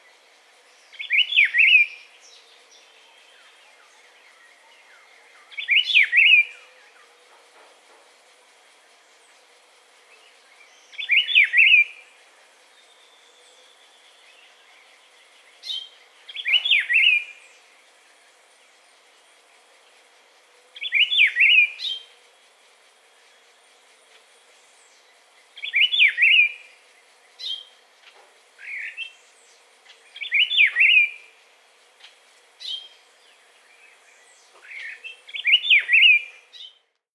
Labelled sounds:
Rufous-browed Peppershrike (Cyclarhis gujanensis)
- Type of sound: song
- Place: Mana Dulce, Cundinamarca, Colombia
- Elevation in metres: 380
- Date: 2020-03-26 10:00